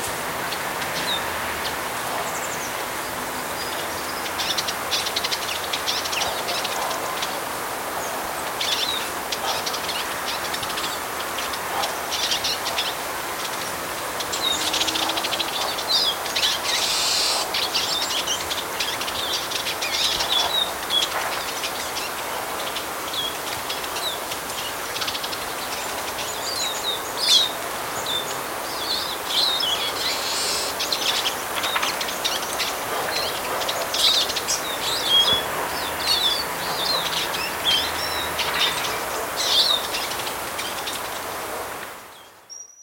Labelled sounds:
Eurasian Siskin (Spinus spinus)